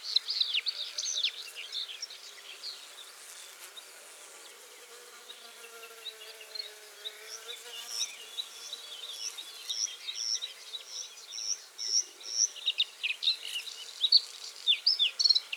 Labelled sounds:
Bluethroat (Luscinia svecica)
- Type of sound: song